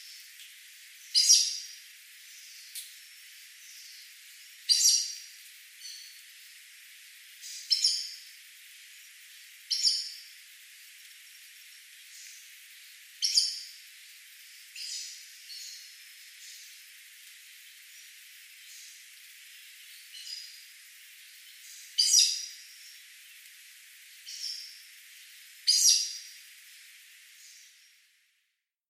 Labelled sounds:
Pale-mandibled Aracari (Pteroglossus erythropygius)
- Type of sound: call
- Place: Un Poco del Choco, Pichincha, Ecuador
- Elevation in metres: 1100
- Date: 2014-11-23 10:00